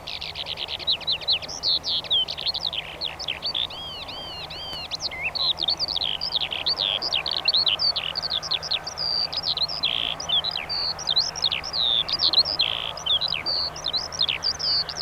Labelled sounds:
Eurasian Skylark (Alauda arvensis)
- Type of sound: song